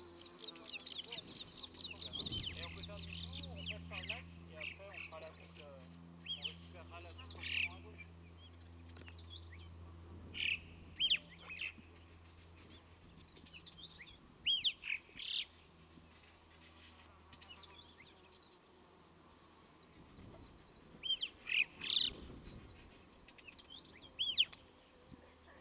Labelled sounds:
Alpine Chough (Pyrrhocorax graculus)